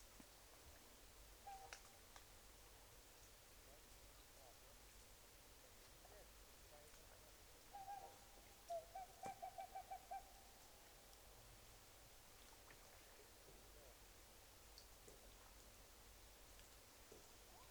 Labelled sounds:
Whooper Swan (Cygnus cygnus)
- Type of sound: call